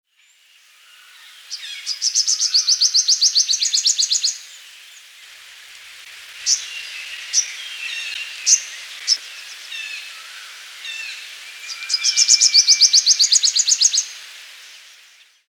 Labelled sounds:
Purple Sunbird (Cinnyris asiaticus)
- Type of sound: song
- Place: Chhep, Cambodia
- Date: 2002-03-14